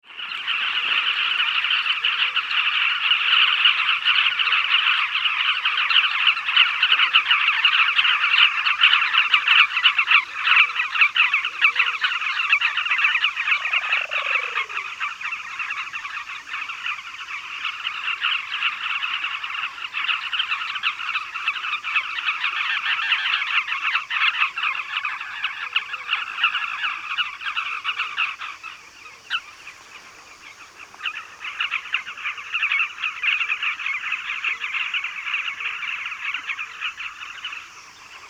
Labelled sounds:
Northern Carmine Bee-eater (Merops nubicus)
- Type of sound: call
- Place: Bilen Lodge, Ethiopia
- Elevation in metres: 800
- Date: 2014-12-22 18:00
- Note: calls from at least a couple of hundred of over a thousand birds coming in to roost at dusk at the edge of a large marsh